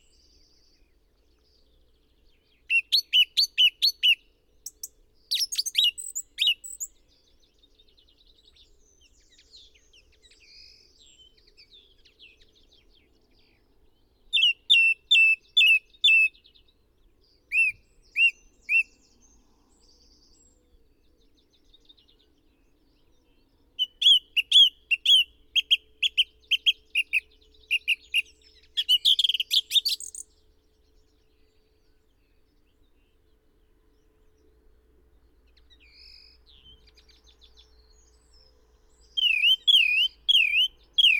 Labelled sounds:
Song Thrush (Turdus philomelos)
- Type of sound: song